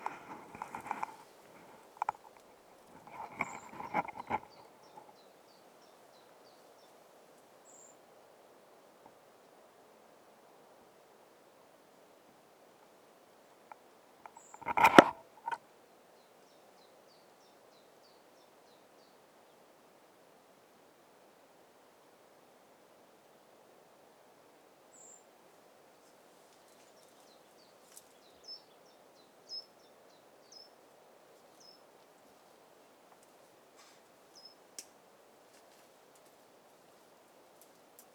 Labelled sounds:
Short-toed Treecreeper (Certhia brachydactyla)
- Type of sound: call
- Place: Great Britain, Kent, England, United Kingdom
- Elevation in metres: 10
- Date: 2020-04-14 08:00